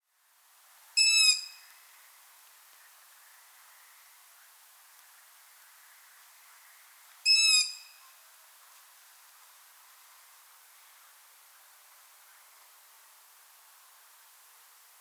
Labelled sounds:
Long-eared Owl (Asio otus)
- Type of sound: begging call
- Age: juvenile
- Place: Vloethemveldbos, Snellegem, Belgium
- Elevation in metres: 30
- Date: 2021-06-13 23:31
- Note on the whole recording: 3 juveniles kept on calling for more than 10 minutes (point location indicative) High-Pass Filter at 1000Hz - 24 dB